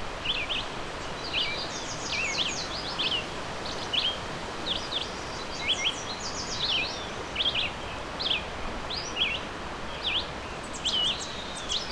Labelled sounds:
Red-eyed Vireo (Vireo olivaceus)
- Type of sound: song